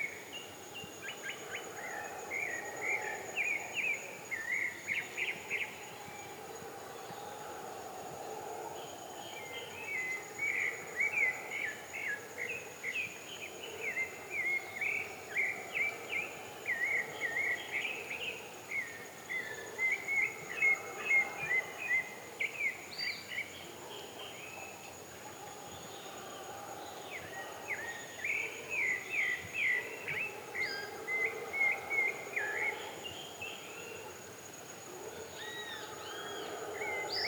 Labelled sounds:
Pale-breasted Thrush (Turdus leucomelas)
- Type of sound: song